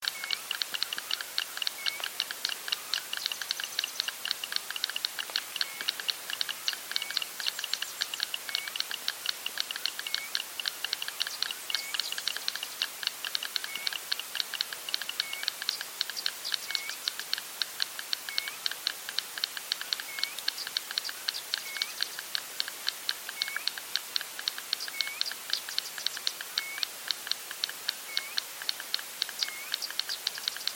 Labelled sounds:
Yellow Rail (Coturnicops noveboracensis)
- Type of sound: clicking
- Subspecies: noveboracensis
- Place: Invermay No. 305 (near Invermay), Division No. 9, Saskatchewan, Canada
- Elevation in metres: 550
- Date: 2013-06-05 01:48